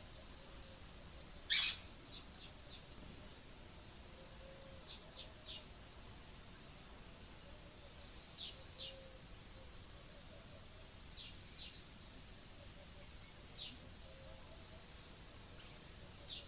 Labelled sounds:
Lesser Kestrel (Falco naumanni)